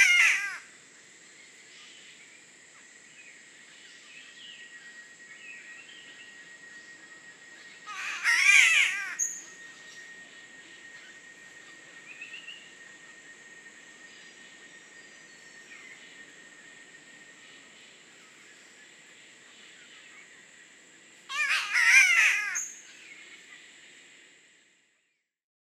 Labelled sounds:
Spotted Catbird (Ailuroedus maculosus)